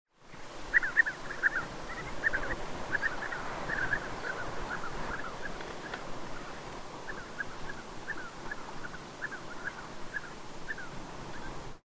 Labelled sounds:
Spotted Sandgrouse (Pterocles senegallus)
- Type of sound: flight call
- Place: Muntasar Oasis, Dhofar Governorate, Oman
- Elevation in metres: 130
- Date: 2023-01-23 10:00